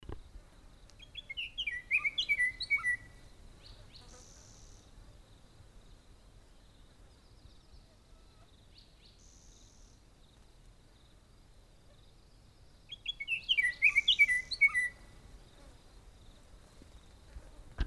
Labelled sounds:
Scott's Oriole (Icterus parisorum)
- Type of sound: song
- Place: Hunter Canyon, Cochise County, Arizona, United States
- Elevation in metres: 1900
- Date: 2016-07-14 07:30